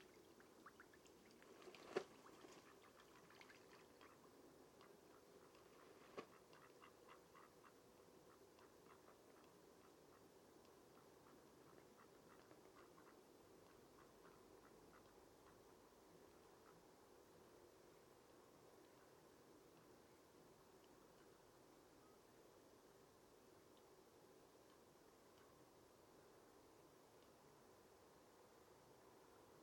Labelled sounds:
Mallard (Anas platyrhynchos)
- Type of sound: nocturnal flight call